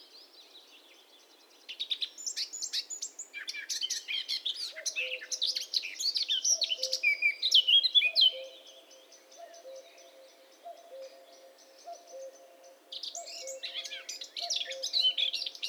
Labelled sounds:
Eurasian Blackcap (Sylvia atricapilla)
- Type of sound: song